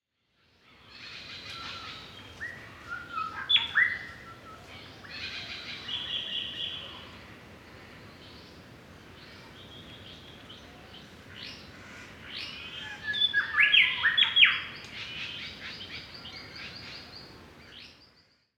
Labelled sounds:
Rufous Shrikethrush (Colluricincla rufogaster)
- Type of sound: song
- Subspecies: normani
- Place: Coen River, Oyala Thumotang National Park, Queensland, Australia
- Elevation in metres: 80
- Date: 2018-08-30 08:00